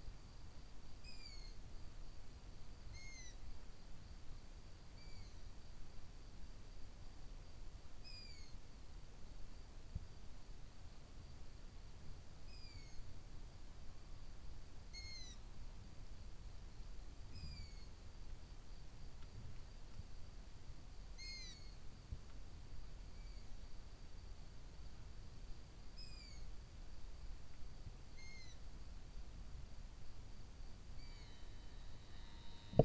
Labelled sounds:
Long-eared Owl (Asio otus)
- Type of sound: begging call